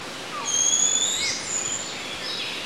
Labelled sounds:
Spot-crowned Woodcreeper (Lepidocolaptes affinis)
- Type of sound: call
- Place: Rancho El Cielo, Tamaulipas, Mexico
- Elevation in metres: 1000
- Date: 2000-06-04 13:00
- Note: ID certainty 100%. (Archiv. tape 103 side B track 6 seq. A)